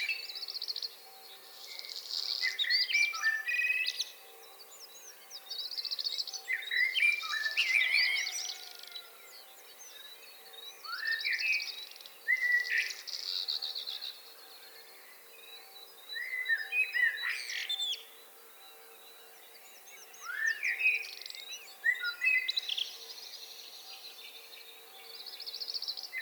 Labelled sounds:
Common Blackbird (Turdus merula)